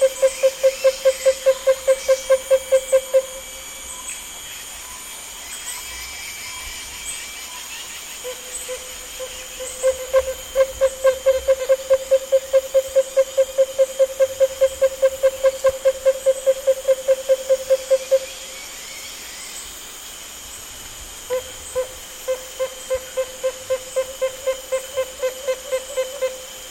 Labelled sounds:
Red-crowned Barbet (Psilopogon rafflesii)
- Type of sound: song